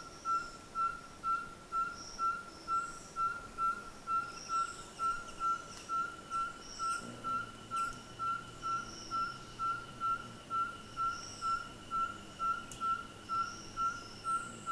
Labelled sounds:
Cloud-forest Pygmy Owl (Glaucidium nubicola)
- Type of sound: song